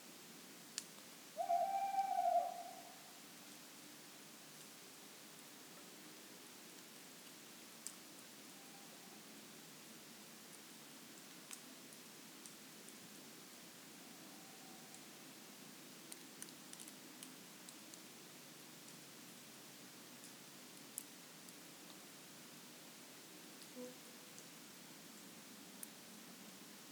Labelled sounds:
Tawny Owl (Strix aluco)
- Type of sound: song